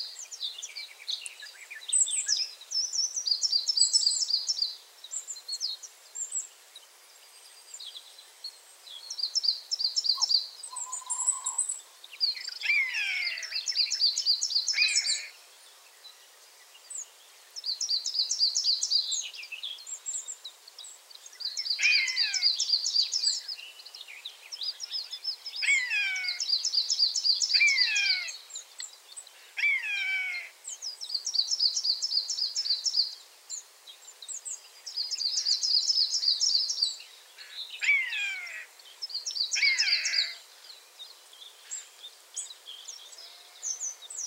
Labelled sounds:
Coal Tit (Periparus ater)